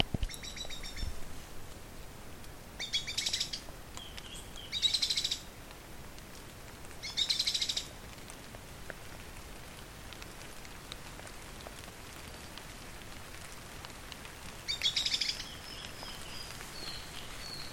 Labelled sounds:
Fork-tailed Tody-Tyrant (Hemitriccus furcatus)
- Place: Caraguatatuba, Caraguatatuba, State of São Paulo, Brazil
- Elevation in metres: 100
- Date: 2015-06-20 11:00
- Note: No modification. The coordinates are not accurate, but the recording was made in Parque Estadual Serra do Mar. The bird responded to playback and uttered some calls in lowland rainforest